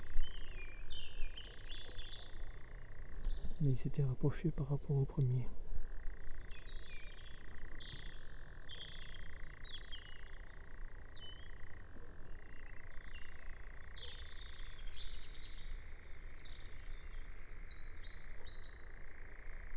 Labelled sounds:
European Nightjar (Caprimulgus europaeus)
- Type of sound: song